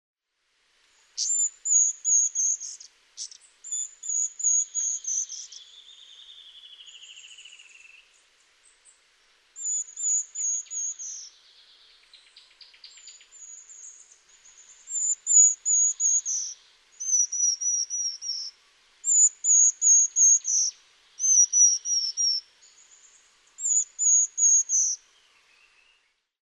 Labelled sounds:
Common Jery (Neomixis tenella)
- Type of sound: song
- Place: Andasibe-Mantadia National Park, Toamasina, Madagascar
- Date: 2012-10-26 08:00